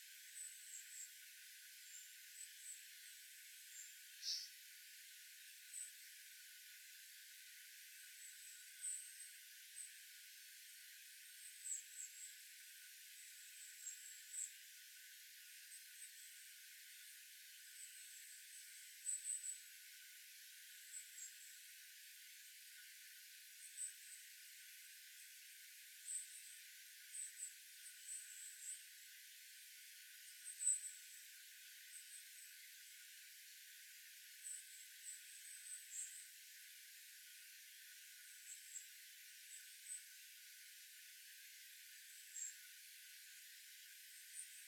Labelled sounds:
Long-tailed Tit (Aegithalos caudatus)
- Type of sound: call